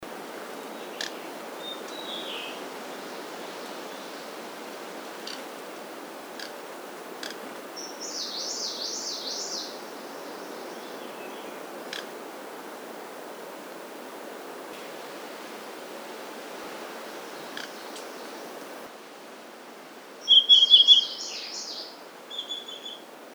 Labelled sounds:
White-spectacled Warbler (Phylloscopus intermedius)
- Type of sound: call
- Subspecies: zosterops
- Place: Mt Bidoup peak, Vietnam
- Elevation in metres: 2200
- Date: 2014-03-06 06:51
- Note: Two call types on this cut